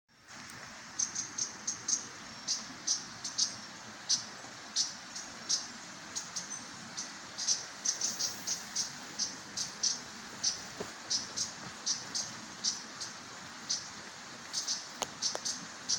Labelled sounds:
Dusky-faced Tanager (Mitrospingus cassinii)
- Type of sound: call
- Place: El Valle de Antón, Coclé Province, Panama
- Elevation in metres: 600
- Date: 2021-09-13 06:24